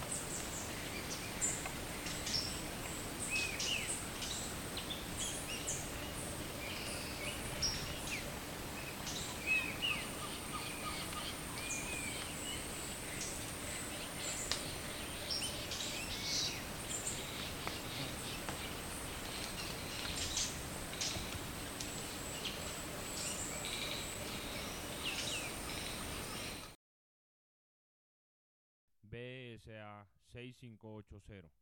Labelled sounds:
Yellow-crowned Tyrannulet (Tyrannulus elatus)